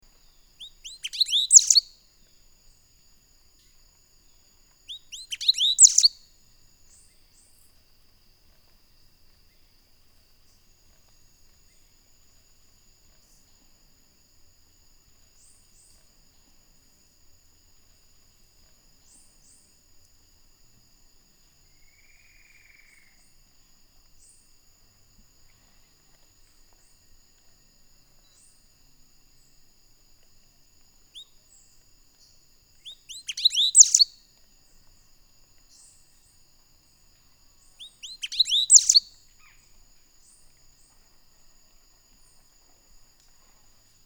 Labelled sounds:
Plumbeous Euphonia (Euphonia plumbea)
- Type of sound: song
- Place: Mitu, Vaupes, Colombia
- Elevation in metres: 190
- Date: 2011-06-12 06:50
- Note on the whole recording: song from a male bird in response to playback